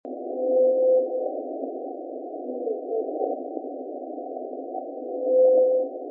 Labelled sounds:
Pallid Dove (Leptotila pallida)
- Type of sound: song
- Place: Rio Palenque, Patricia Pilar, Pichincha, Ecuador
- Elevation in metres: 200
- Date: 1990-07-18